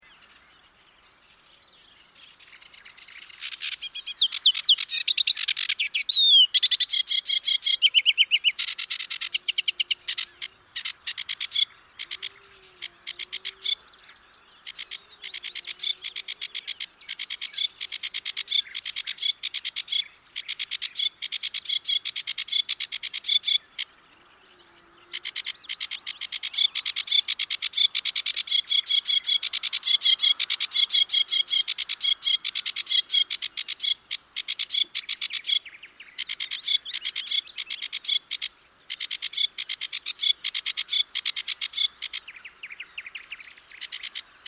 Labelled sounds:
Sedge Warbler (Acrocephalus schoenobaenus)
- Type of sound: song
- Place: Alasjön, Vassunda, Uppland, Sweden
- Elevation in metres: 10
- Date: 2015-05-11 00:00